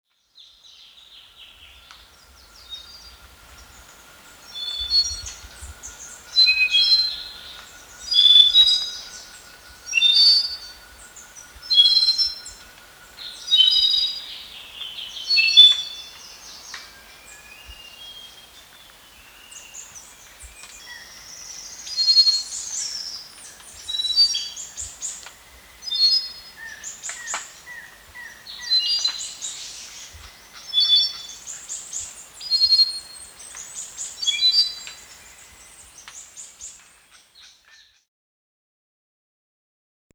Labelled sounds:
Andean Solitaire (Myadestes ralloides)
- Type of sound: song
- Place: Antenna Road, Oxapampa, Peru
- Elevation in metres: 2500